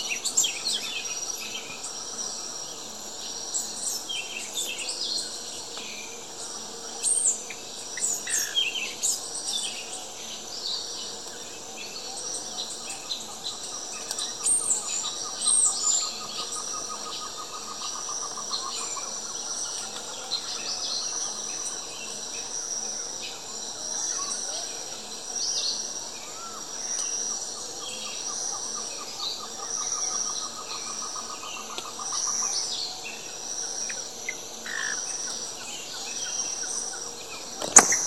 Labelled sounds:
Slaty-headed Tody-Flycatcher (Poecilotriccus sylvia)
- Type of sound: call